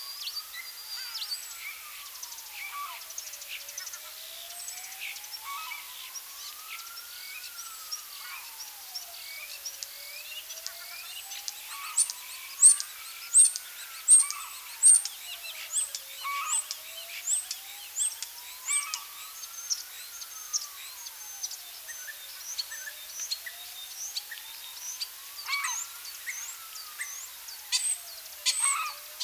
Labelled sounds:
Common Starling (Sturnus vulgaris)